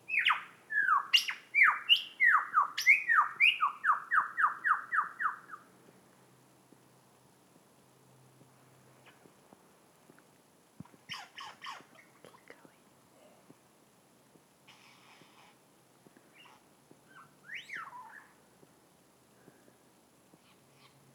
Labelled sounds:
Superb Lyrebird (Menura novaehollandiae)
- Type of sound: song